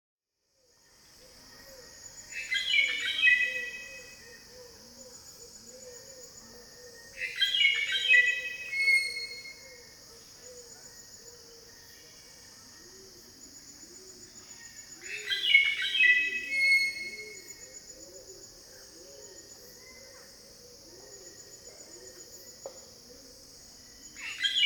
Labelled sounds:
Spangled Drongo (Dicrurus bracteatus)
- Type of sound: song
- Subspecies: carbonarius
- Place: near Marandan Weser, Batanta, Indonesia
- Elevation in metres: 30
- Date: 2019-08-23 08:30